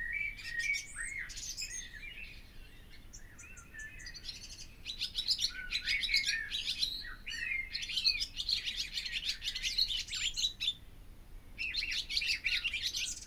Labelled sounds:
Barn Swallow (Hirundo rustica)
- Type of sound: song